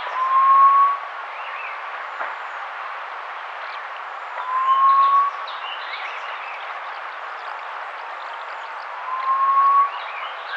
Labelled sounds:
Hill Partridge (Arborophila torqueola)
- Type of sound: song